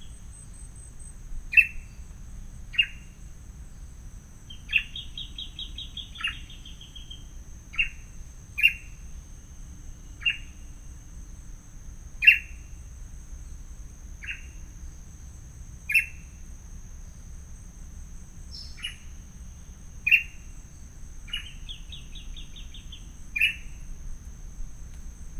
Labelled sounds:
Black-faced Antthrush (Formicarius analis)